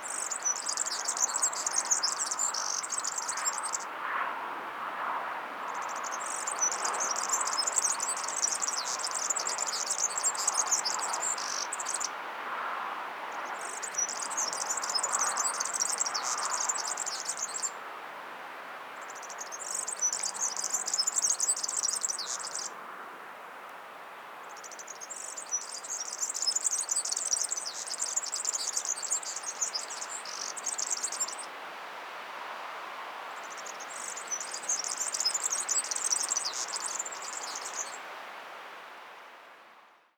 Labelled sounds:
European Serin (Serinus serinus)
- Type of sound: song